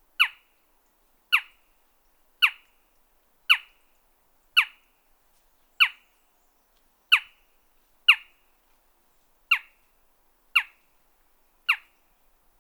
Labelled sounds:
Junin Tapaculo (Scytalopus gettyae)
- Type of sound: song